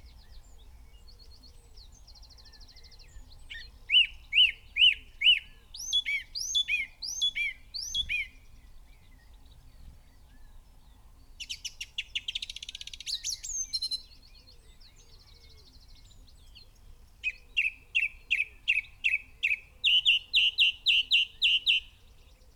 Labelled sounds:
Song Thrush (Turdus philomelos)
- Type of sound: song